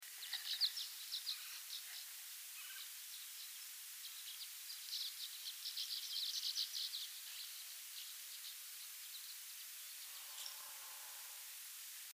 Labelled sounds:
Violet-green Swallow (Tachycineta thalassina)
- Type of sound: call
- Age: adult
- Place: Arroyo La Bocana, Ensenada, Baja California, Mexico
- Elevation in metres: 300
- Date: 2021-04-20 09:24
- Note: calls from a few birds interacting in flight; subspecies ?--could be either lepida or brachyptera, uncollected area near region of contact